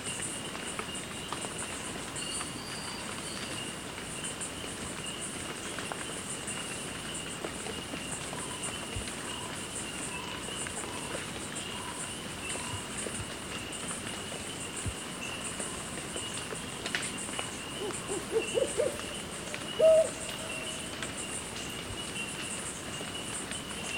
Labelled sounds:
Rufous-banded Owl (Strix albitarsis)
- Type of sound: song